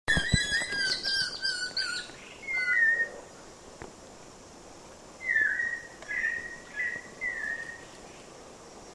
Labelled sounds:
Anjouan Scops Owl (Otus capnodes)
- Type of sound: call
- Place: Moya, Comoros
- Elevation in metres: 420
- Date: 2014-12-11 19:00
- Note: Three birds, I think a family group as the first call was given by 2 interacting individuals